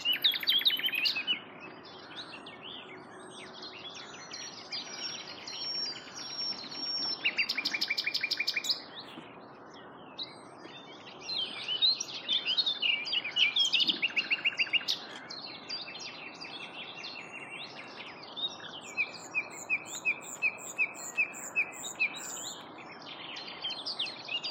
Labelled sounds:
Common Nightingale (Luscinia megarhynchos)
- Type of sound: song